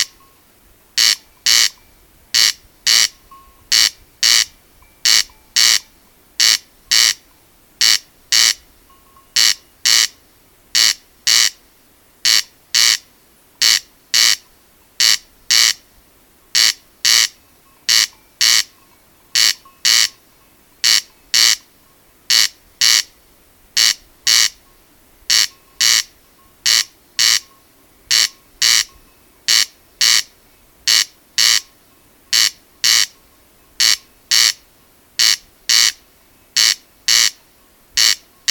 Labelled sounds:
Corn Crake (Crex crex)
- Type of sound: song